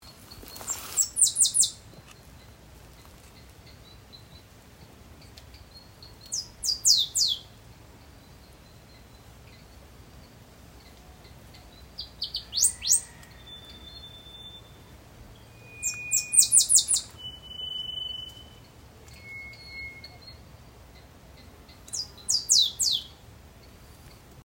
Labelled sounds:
Eastern Chat-Tanager (Calyptophilus frugivorus)
- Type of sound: song
- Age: adult
- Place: Cachote, Barahona, Dominican Republic
- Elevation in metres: 1200
- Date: 2024-02-05 09:00
- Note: About 5m away in shrubby edge habitat